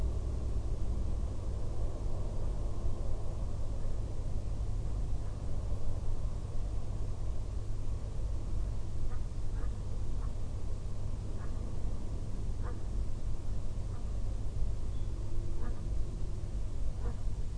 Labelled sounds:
Brant Goose (Branta bernicla)
- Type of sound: nocturnal flight call
- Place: Great Britain (near Biggleswade), Central Bedfordshire, England, United Kingdom
- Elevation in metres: 30
- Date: 2020-04-02 02:03